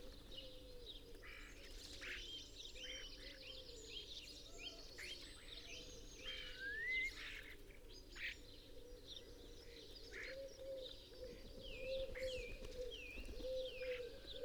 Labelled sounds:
Common Starling (Sturnus vulgaris)
- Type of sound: call